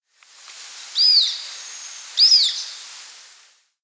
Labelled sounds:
Reunion Harrier (Circus maillardi)
- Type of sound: begging call
- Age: juvenile
- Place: Sainte Rose, Saint-Benoît, France
- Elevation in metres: 1200
- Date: 2013-07-07 10:30